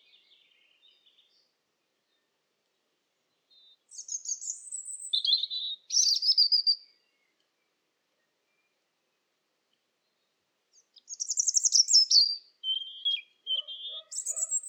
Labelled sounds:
European Robin (Erithacus rubecula)
- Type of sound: song